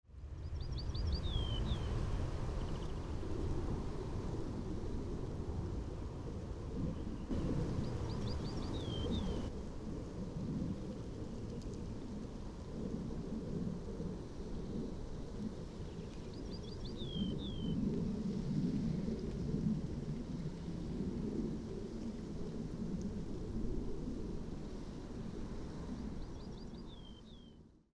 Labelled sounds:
Ortolan Bunting (Emberiza hortulana)
- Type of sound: song
- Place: Boden Municipality, Norrbottens län, Sweden
- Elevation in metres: 160
- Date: 2019-05-22 10:07